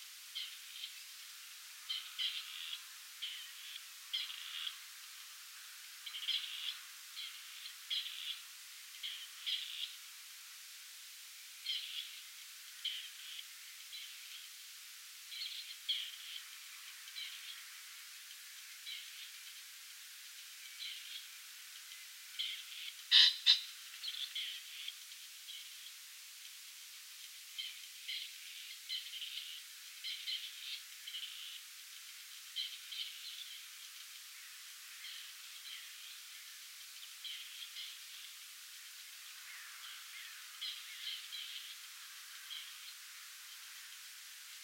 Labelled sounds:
Grey Partridge (Perdix perdix)